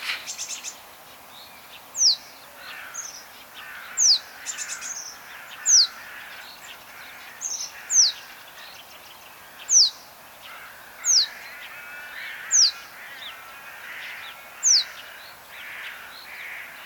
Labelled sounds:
Common Reed Bunting (Emberiza schoeniclus)
- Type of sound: call
- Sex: female
- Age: adult
- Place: Zagreb, City of Zagreb, Croatia
- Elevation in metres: 110
- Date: 2024-03-14 09:00